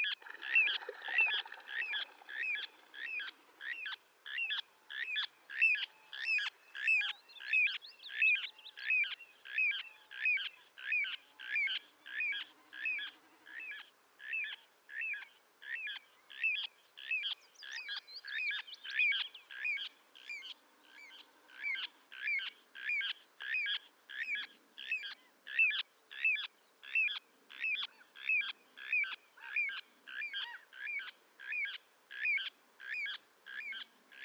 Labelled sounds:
Little Ringed Plover (Charadrius dubius)
- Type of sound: song